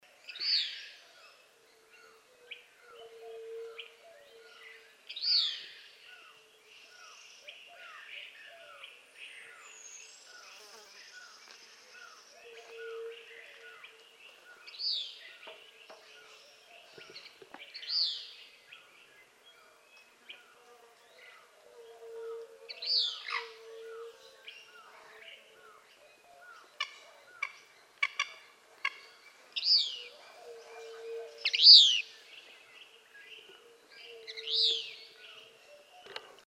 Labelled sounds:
Thick-billed Kingbird (Tyrannus crassirostris)
- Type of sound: call
- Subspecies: pompalis
- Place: Cañón Cieneguilla, Alamos, Sonora, MX, Mexico
- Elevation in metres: 400
- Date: 2018-05-14 06:11
- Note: eight repetitions of a single burry type of call; not seen (but species included in annotation of a long cut, and sound like this species to me)